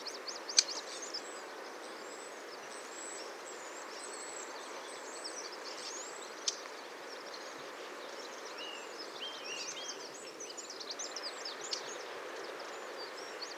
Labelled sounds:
Sedge Warbler (Acrocephalus schoenobaenus)
- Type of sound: call
- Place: Ouessant, Finistère, Bretagne, France
- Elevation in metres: 20
- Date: 2020-08-16 09:00